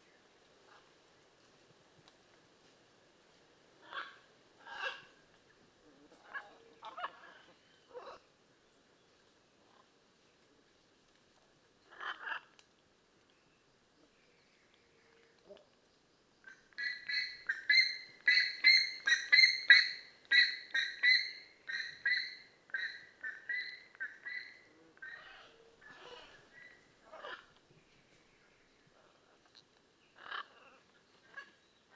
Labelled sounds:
Plumbeous Ibis (Theristicus caerulescens)
- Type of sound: call